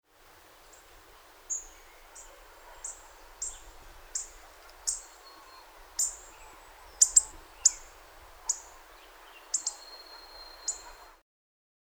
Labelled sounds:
Hawfinch (Coccothraustes coccothraustes)
- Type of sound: flight call
- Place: Gmina Lipowiec Kościelny, mławski, mazowieckie, Poland
- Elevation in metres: 160
- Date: 2017-03-20 10:00